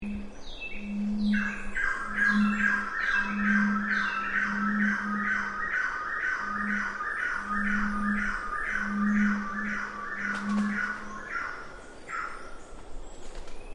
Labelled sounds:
Chestnut Wood Quail (Odontophorus hyperythrus)
- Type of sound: call
- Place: SFF Otun-Quimbaya, Risaralda, Colombia
- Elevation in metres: 1875
- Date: 2011-02-04 06:34